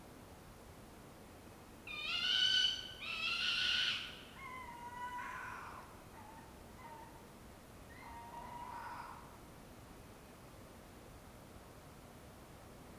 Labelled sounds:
Tawny Owl (Strix aluco)
- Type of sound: call, song
- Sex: female
- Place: Svätý Jur, Pezinok District, Bratislava Region, Slovakia
- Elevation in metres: 380
- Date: 2014-09-29 19:30
- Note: hooting female